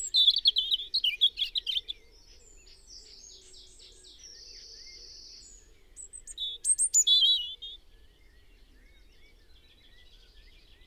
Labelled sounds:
European Robin (Erithacus rubecula)
- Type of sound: song